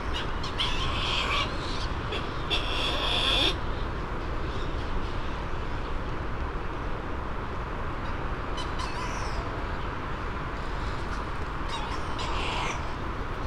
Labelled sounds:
Bonin Petrel (Pterodroma hypoleuca)